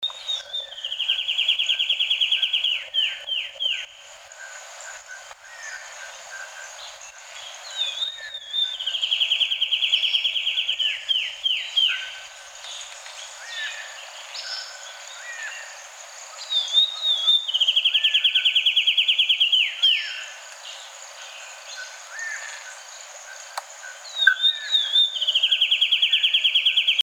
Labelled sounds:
Riverbank Warbler (Myiothlypis rivularis)
- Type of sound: song
- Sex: male
- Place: São Luiz do Paraitinga, São Paulo, Brazil
- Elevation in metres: 1000
- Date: 2011-11-03 07:30